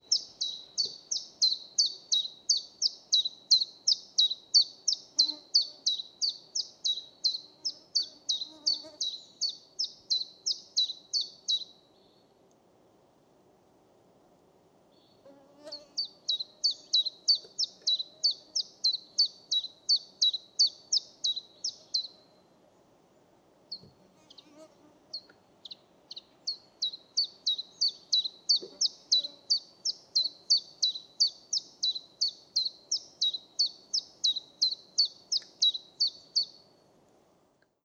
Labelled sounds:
Common Chiffchaff (Phylloscopus collybita)
- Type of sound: song
- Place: Bäcksjön, Umeå, Västerbottens län, Sweden
- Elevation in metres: 70
- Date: 2019-07-07 10:00